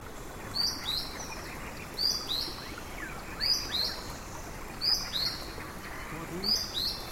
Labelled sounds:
Hodgson's Hawk-Cuckoo (Hierococcyx nisicolor)
- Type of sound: call
- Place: Yongkola, Bhutan
- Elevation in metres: 1600
- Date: 2016-04-15 16:30